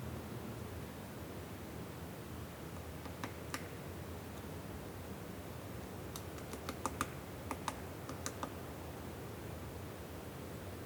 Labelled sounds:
Great Spotted Woodpecker (Dendrocopos major)
- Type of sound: foraging sound